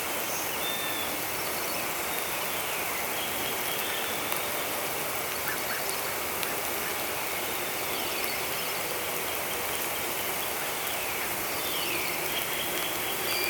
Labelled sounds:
Dark-eyed Junco (Junco hyemalis)
- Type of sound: song
- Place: Middletown Township (near Langhorne), Bucks County, Pennsylvania, United States
- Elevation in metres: 30
- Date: 2020-03-25 09:10